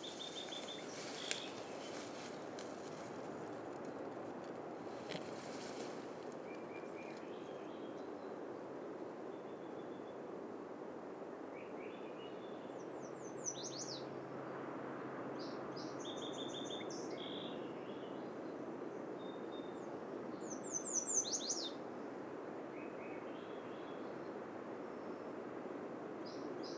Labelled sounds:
American Redstart (Setophaga ruticilla)
- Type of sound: song